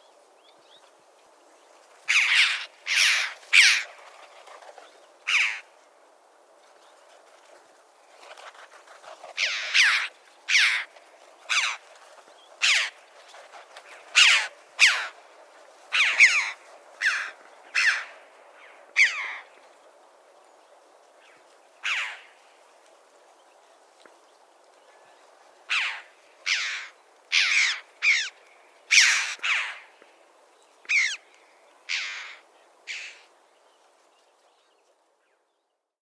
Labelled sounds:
Red-billed Chough (Pyrrhocorax pyrrhocorax)
- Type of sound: call